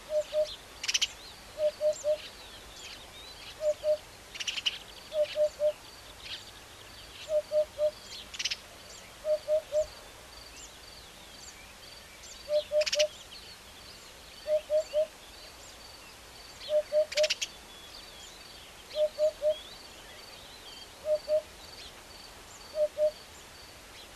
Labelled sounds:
Eurasian Hoopoe (Upupa epops)
- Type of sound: song